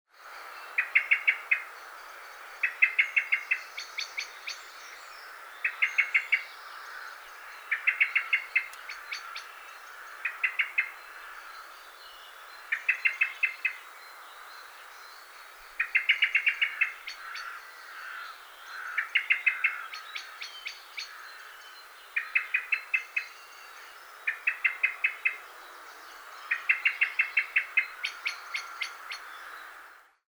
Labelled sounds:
Common Blackbird (Turdus merula)
- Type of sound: call
- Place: Mundford, Norfolk, United Kingdom
- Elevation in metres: 20
- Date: 2013-04-02 06:09